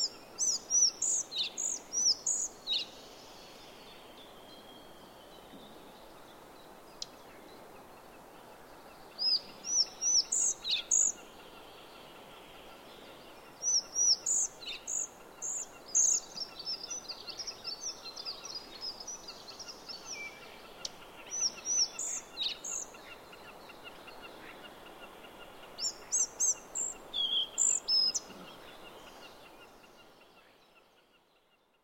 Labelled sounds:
Collared Flycatcher (Ficedula albicollis)